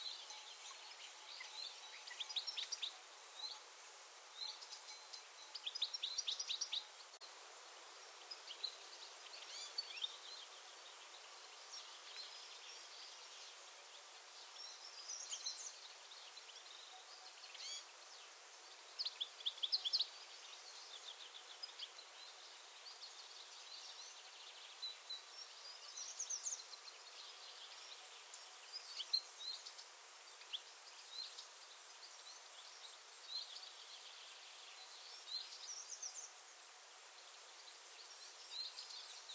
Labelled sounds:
Common Redstart (Phoenicurus phoenicurus)